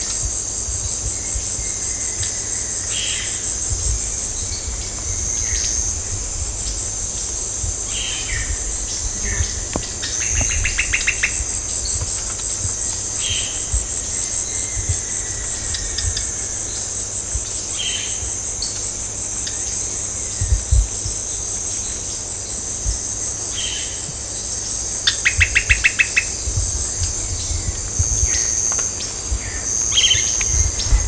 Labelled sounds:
White-cheeked Tody-Flycatcher (Poecilotriccus albifacies)
- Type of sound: song